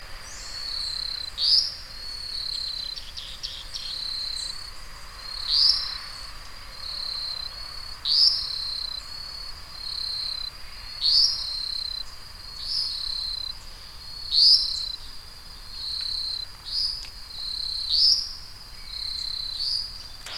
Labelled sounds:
Yellow-olive Flatbill (Tolmomyias sulphurescens)
- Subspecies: sulphurescens